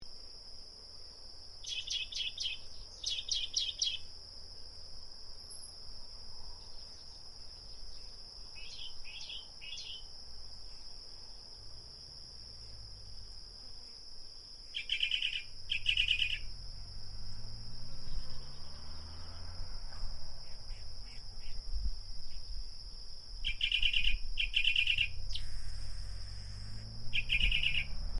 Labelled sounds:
Woodpecker Finch (Camarhynchus pallidus)
- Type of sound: song
- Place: Los Gemelos, Santa Cruz, Galapagos, Ecuador
- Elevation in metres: 605
- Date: 2011-04-02 08:02
- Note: different song type from XC105777, including a downslurred churr